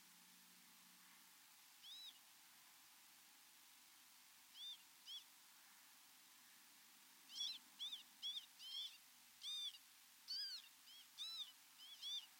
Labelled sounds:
Northern Lapwing (Vanellus vanellus)
- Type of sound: alarm call